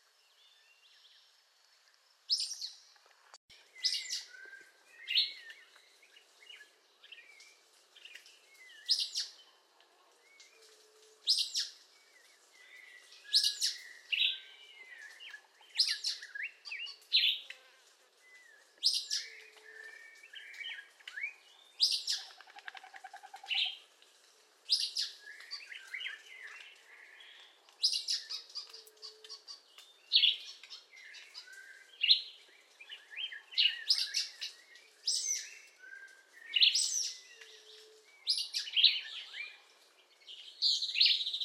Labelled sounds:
Sulphur-bellied Flycatcher (Myiodynastes luteiventris)
- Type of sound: call